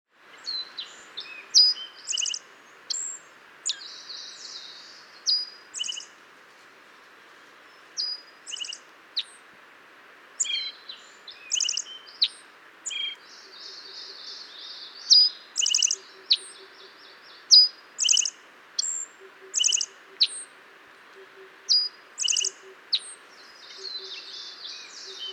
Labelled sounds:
Black-faced Bunting (Emberiza spodocephala)
- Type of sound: song
- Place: Aizanke mountain road, Asahikawa region, Japan
- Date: 2015-06-01 11:30